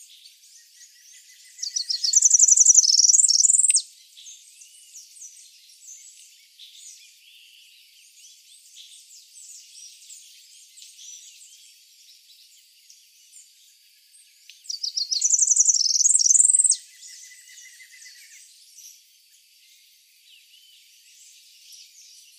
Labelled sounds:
Tropical Parula (Setophaga pitiayumi)
- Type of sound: song
- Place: Reserva Ecológica de Guapi Açu (REGUA), RJ, Brazil
- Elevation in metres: 30
- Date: 2015-09-12 10:30